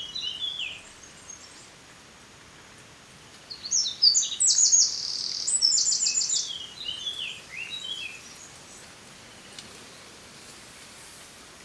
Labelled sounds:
Eurasian Wren (Troglodytes troglodytes)
- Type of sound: song